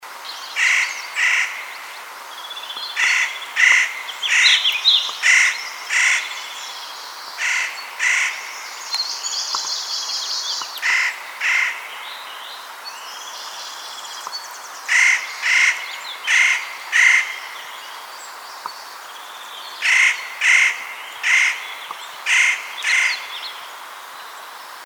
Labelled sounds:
Spotted Nutcracker (Nucifraga caryocatactes)
- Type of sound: call
- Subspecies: macella
- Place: Wu Yi-Peng, Sichuan, China
- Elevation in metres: 2550
- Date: 2006-04-26 10:00